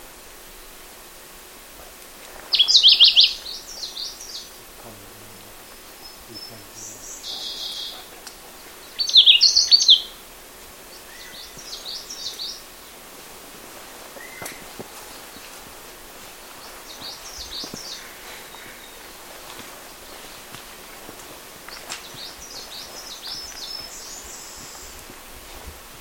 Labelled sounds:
Martens's Warbler (Phylloscopus omeiensis)
- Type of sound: song
- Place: Foping Nature Reserve, Qinling Mountains, Shaanxi, China
- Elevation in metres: 1600
- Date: 2015-05-26 15:30